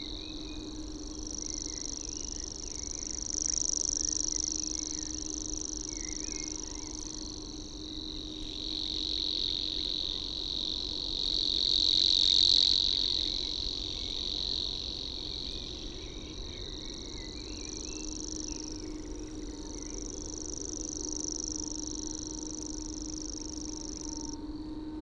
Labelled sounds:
Savi's Warbler (Locustella luscinioides)
- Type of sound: song